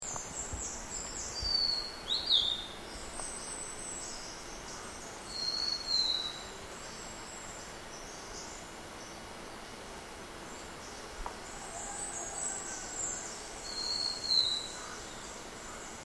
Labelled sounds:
Little Slaty Flycatcher (Ficedula basilanica)
- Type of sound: song
- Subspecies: basilanica
- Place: Mindanao; Zamboanga, Pasonanca Watershed Reserve, Sitio Canucutan, intake, Philippines
- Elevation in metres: 50
- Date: 2009-12-08
- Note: Previously published on AVoCet as AV10930. Certainty: 100%. ID determined by: not specifically indicated; recordist normally sees birds recorded and indicates if any question. GPS: estimate from Google Earth. could be calls